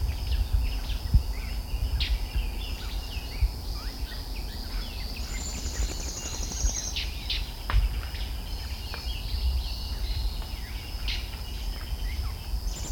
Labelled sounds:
Rufous-backed Stipplethroat (Epinecrophylla haematonota)